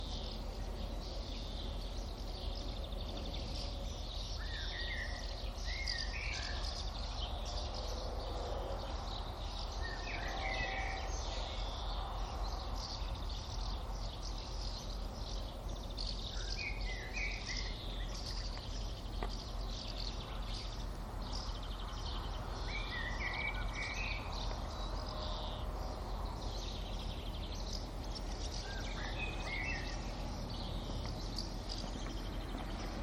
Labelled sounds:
Common House Martin (Delichon urbicum)
- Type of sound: call, song
- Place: Celle (near Bröckel), Niedersachsen, Germany
- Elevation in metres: 40
- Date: 2021-05-31 07:15